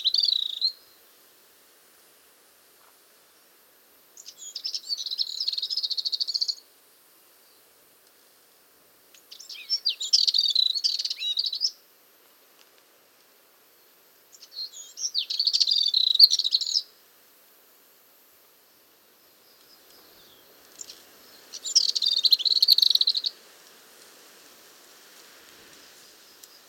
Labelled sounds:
Marmora's Warbler (Curruca sarda)
- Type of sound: song